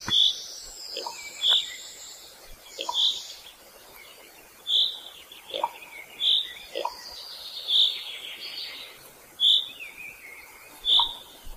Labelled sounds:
Northern Raven (Corvus corax)
- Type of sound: call
- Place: Chartreuse mountains, France
- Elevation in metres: 1400
- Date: 2011-09-05 19:00